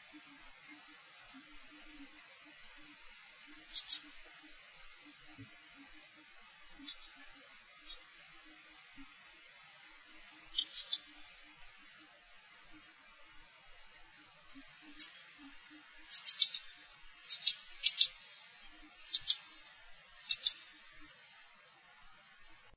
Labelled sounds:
Green Kingfisher (Chloroceryle americana)
- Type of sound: call